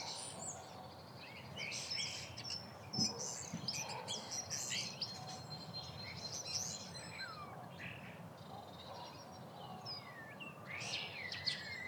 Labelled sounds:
Short-toed Treecreeper (Certhia brachydactyla)